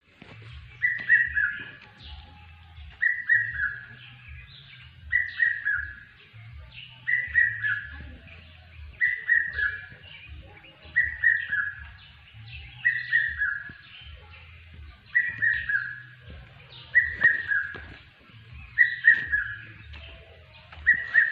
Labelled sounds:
Red-chested Cuckoo (Cuculus solitarius)
- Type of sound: song
- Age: adult
- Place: Sanawari near Loruvani catholic church, Arusha, Tanzania
- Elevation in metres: 1500
- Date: 2020-12-17 06:34
- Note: bird on top of a tree near the road